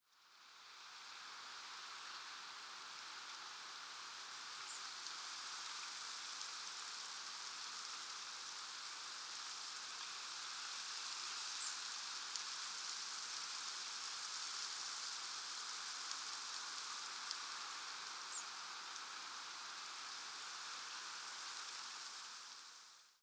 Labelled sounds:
Olive-backed Pipit (Anthus hodgsoni)
- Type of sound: call, flight call
- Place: Hällögern; Västerbotten, Sweden
- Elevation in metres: 15
- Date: 2022-09-29 07:00
- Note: Bird seem during VisMig session, with recorder running beside me